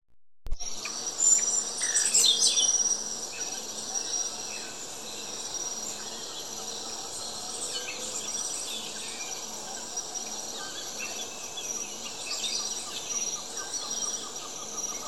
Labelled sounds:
Slaty-headed Tody-Flycatcher (Poecilotriccus sylvia)
- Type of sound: call
- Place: Bosque del Rio Tigre Lodge, Osa Peninsula, Costa Rica
- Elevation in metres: 130
- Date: 2011-03-08 08:00
- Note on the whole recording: Riparian Thickets